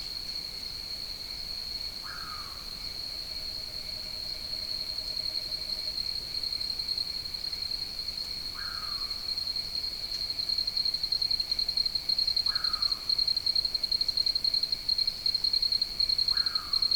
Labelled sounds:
Ocellated Poorwill (Nyctiphrynus ocellatus)
- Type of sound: song